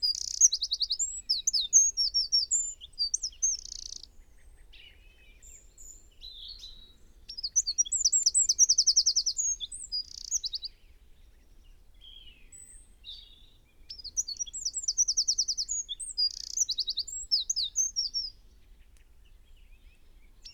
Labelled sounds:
Eurasian Wren (Troglodytes troglodytes)
- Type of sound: song